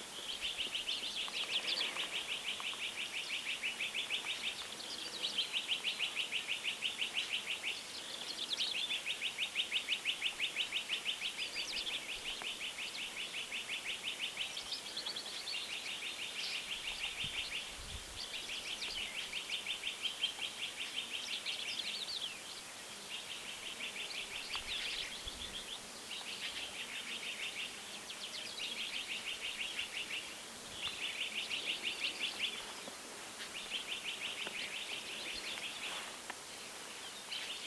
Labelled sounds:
Eastern Rock Nuthatch (Sitta tephronota)
- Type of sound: call